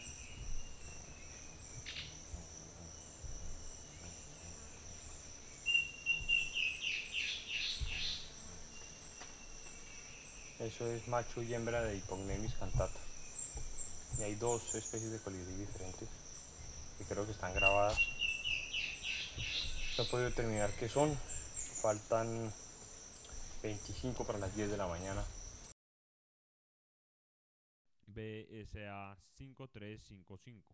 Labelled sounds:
Guianan Warbling Antbird (Hypocnemis cantator)